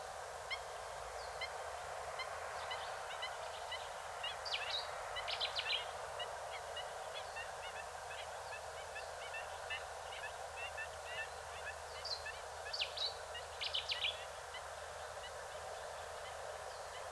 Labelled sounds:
Black-winged Stilt (Himantopus himantopus)
- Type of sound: nocturnal flight call
- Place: Belz, Morbihan, Bretagne, France
- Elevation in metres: 10
- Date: 2020-04-11 05:30
- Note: at least two birds